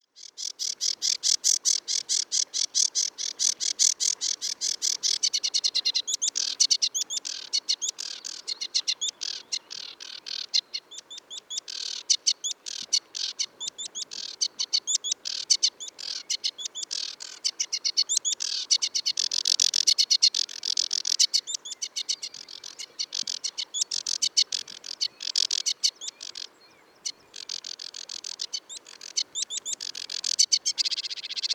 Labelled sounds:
Sedge Warbler (Acrocephalus schoenobaenus)
- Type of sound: song
- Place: Langenes, Øksnes, Nordland, Norway
- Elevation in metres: 0
- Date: 2021-06-11 14:30